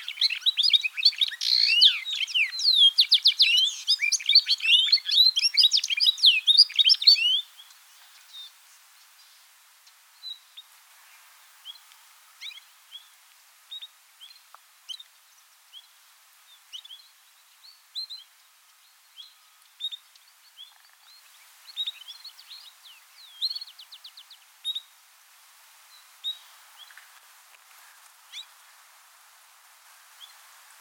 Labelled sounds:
Yemen Linnet (Linaria yemenensis)
- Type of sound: song